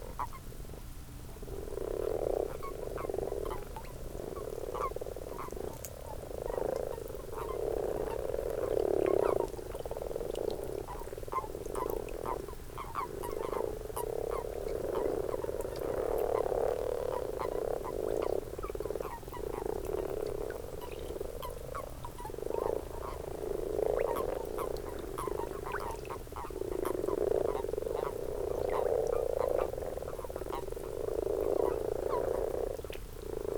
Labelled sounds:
Common Frog (Rana temporaria)
- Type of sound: advertisement call